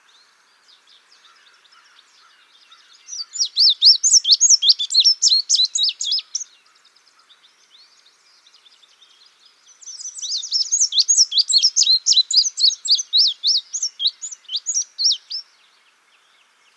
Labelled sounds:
Indigo Bunting (Passerina cyanea)
- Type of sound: song